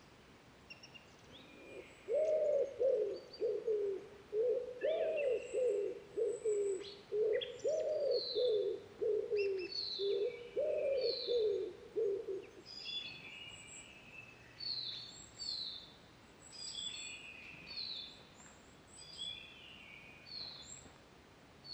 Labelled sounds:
Common Wood Pigeon (Columba palumbus)
- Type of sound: song